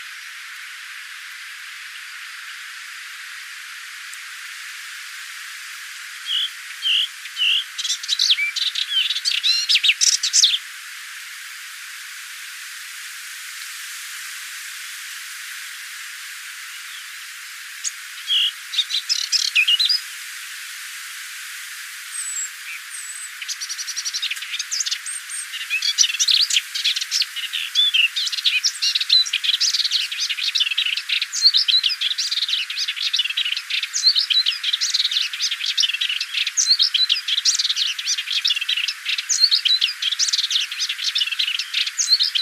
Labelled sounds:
Melodious Warbler (Hippolais polyglotta)
- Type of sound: song